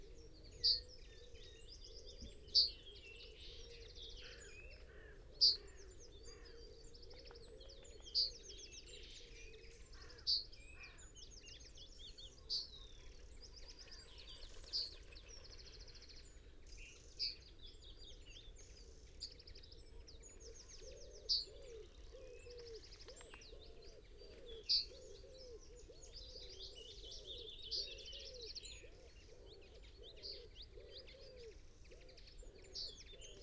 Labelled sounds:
Willow Warbler (Phylloscopus trochilus)
- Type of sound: song
- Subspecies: trochilus
- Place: Ryedale District, (near West Lutton), North Yorkshire, England, United Kingdom
- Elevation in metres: 100
- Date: 2020-04-11 07:05